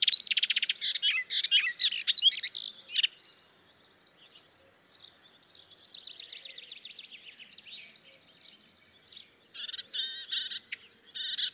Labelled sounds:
Melodious Warbler (Hippolais polyglotta)
- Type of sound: song